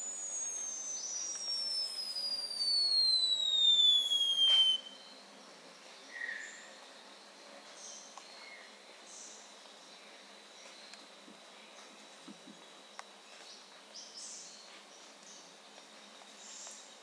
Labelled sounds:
Sharpbill (Oxyruncus cristatus)
- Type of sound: song